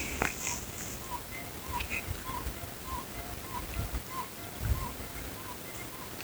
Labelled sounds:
Siberian Crane (Leucogeranus leucogeranus)
- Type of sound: duet, song
- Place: Khurkh Valley, Khentii, Mongolia
- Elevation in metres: 1100
- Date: 2023-08-30 18:21